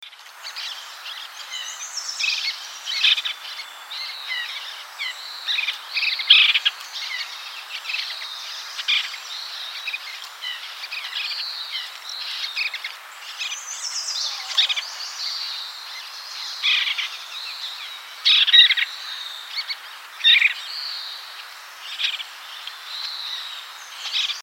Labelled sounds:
White-breasted Nuthatch (Sitta carolinensis)
- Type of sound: begging call, call, hatchling or nestling
- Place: Kelley Point Park, North Portland, Multnomah County, Oregon, United States
- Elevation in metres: 10
- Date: 2019-06-02 12:50